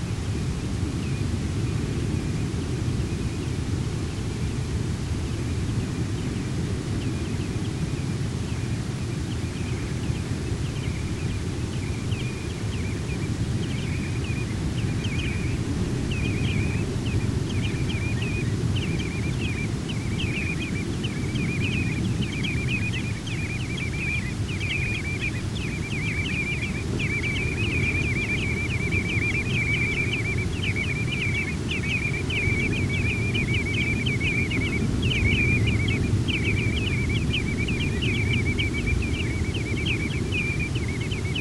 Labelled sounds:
Common Redshank (Tringa totanus)
- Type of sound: nocturnal flight call